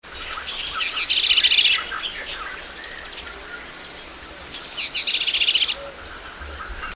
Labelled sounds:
Chattering Cisticola (Cisticola anonymus)
- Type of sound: song
- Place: Lac Ossa Wildlife Reserve, Cameroon
- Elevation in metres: 10
- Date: 2012-03-25
- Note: Several birds moving about in open farmbush near the road